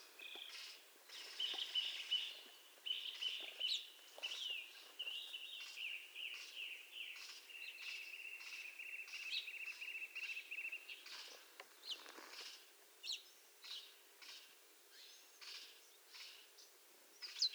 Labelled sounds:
Indigo Bunting (Passerina cyanea)